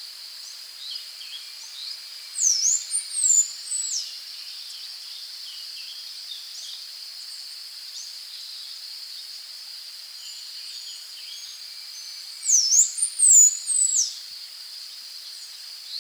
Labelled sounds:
Half-collared Sparrow (Arremon semitorquatus)
- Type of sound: song